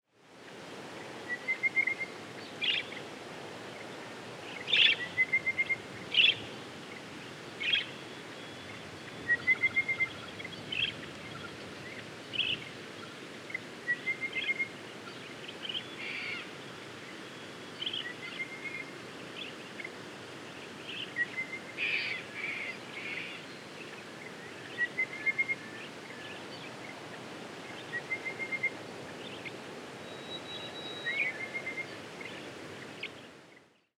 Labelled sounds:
Red-browed Pardalote (Pardalotus rubricatus)
- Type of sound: song
- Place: Sturt NP, Olive Downs area, New South Wales, Australia
- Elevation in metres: 190
- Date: 2020-08-27 09:00